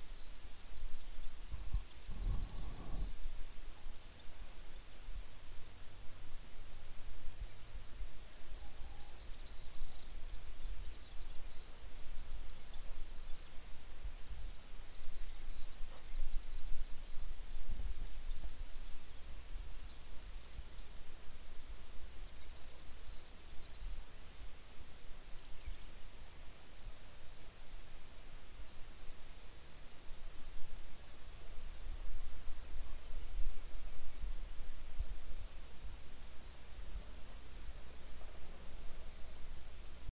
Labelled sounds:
European Serin (Serinus serinus)
- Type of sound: song